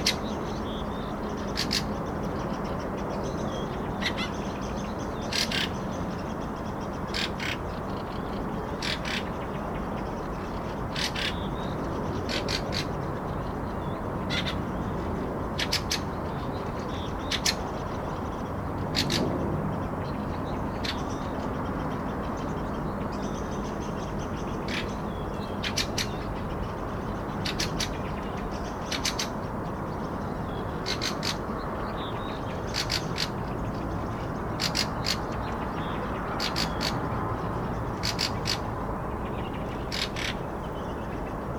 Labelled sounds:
Fieldfare (Turdus pilaris)